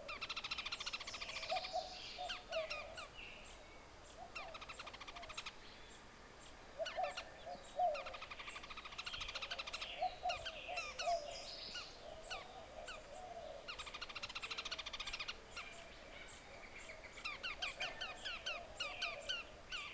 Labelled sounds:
Rufous-crowned Sparrow (Aimophila ruficeps)
- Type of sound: call